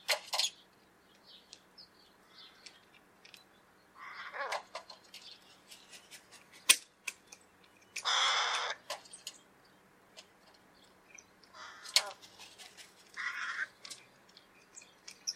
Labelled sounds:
Hooded Crow (Corvus cornix)
- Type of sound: begging call, call, subsong
- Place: Berlin-Kreuzberg, Germany
- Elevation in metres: 40
- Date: 2022-06-23 08:00